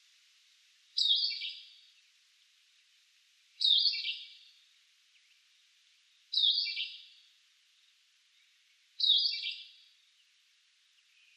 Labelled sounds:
Sulphur-bellied Flycatcher (Myiodynastes luteiventris)
- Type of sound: dawn song